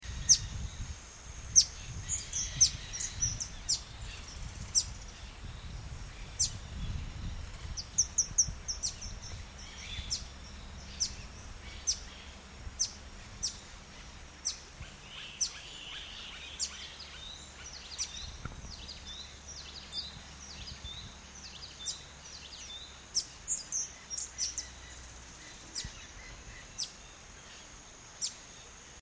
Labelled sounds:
Green Honeycreeper (Chlorophanes spiza)
- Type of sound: call
- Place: Bajo Frio, Chiriqui Province, Panama
- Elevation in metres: 750
- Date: 2010-08-29 09:45
- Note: A calling female